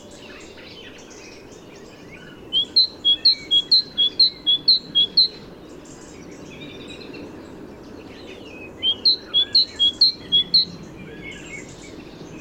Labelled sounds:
Great Tit (Parus major)
- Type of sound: song